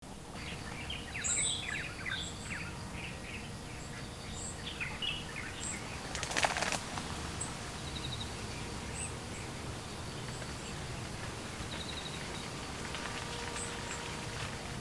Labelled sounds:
Grey-backed Thrush (Turdus hortulorum)
- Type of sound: call
- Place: “ Near Cixi” Hangzhou Bay Wetlands Centre, China
- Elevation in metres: 5
- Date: 2010-10-10 09:00